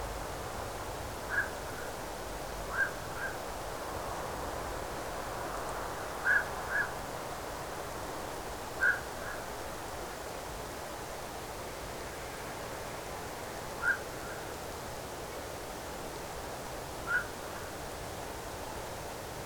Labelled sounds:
Black-crowned Night Heron (Nycticorax nycticorax)
- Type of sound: nocturnal flight call
- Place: Arrondissement de Montbard (near Chassey), Côte-d'Or, Bourgogne-Franche-Comté, France
- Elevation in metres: 320
- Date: 2022-09-29 20:06